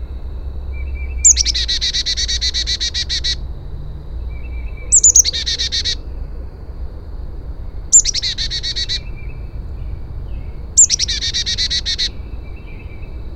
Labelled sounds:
Carolina Chickadee (Poecile carolinensis)
- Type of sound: call